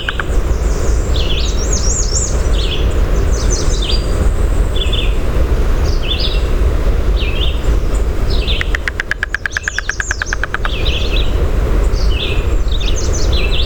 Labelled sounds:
Yellow-billed Cuckoo (Coccyzus americanus)
- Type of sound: call